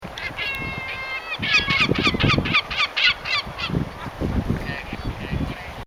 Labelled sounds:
Kelp Gull (Larus dominicanus)
- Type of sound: flight call
- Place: Danco Island, Antarctic Peninsula, Antarctica
- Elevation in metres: 0
- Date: 2012-01-26 16:00